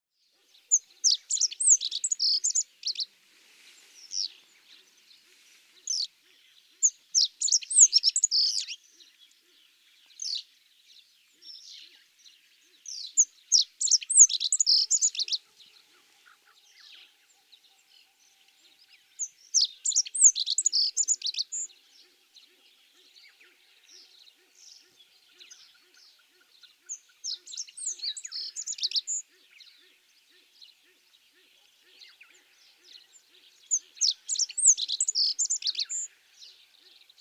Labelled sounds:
Godlewski's Bunting (Emberiza godlewskii)
- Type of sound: song
- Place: Mountains near Chaka, Qinghai, China
- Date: 2019-07-09 07:00